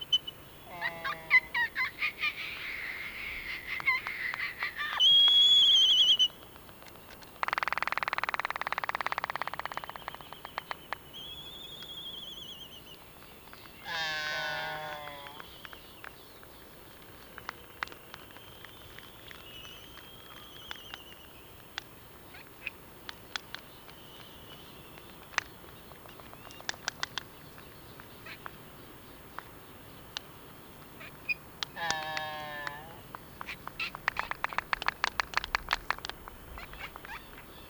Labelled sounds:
Laysan Albatross (Phoebastria immutabilis)